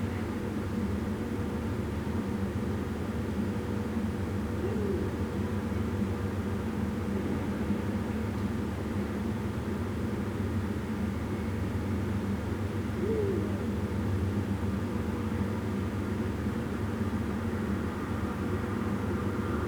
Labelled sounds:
Eurasian Eagle-Owl (Bubo bubo)
- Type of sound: song